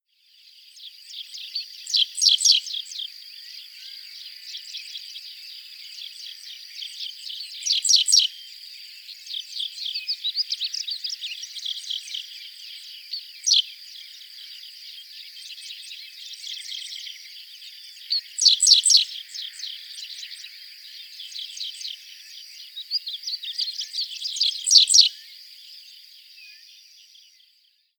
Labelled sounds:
Dickcissel (Spiza americana)
- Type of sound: song
- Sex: male
- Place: Texas: Kinney County; 5.3 km SE of Brackettville, Tim Ward Ranch, United States
- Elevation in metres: 340
- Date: 2015-05-02 09:00
- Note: tall vegetation surrounded by acacia scrub; Field Number: TX2015 JRS 08